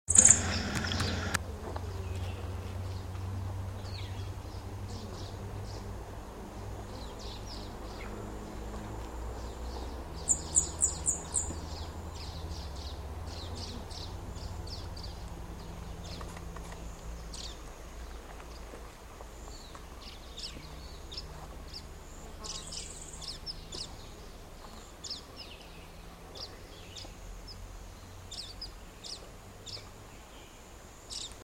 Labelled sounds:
Mauritius Grey White-eye (Zosterops mauritianus)
- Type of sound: call, voices
- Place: Pigeon wood area, Mauritius
- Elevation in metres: 600
- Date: 2013-12-03 07:00